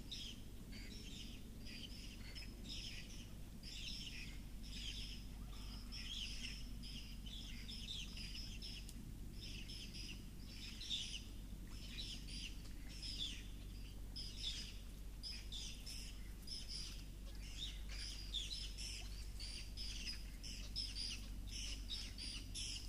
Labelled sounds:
Whiskered Tern (Chlidonias hybrida)